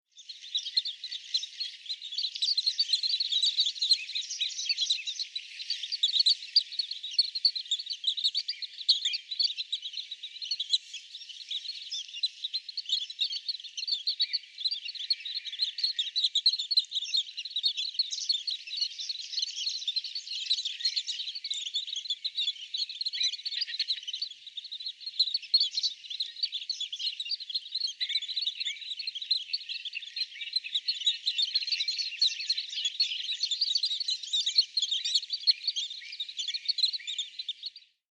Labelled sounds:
Little Stint (Calidris minuta)
- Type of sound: call
- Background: Kleine Karekiet)
- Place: Lauwersmeer, Friesland, Netherlands
- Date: 2008-05-11 07:30
- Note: Group of some 50 birds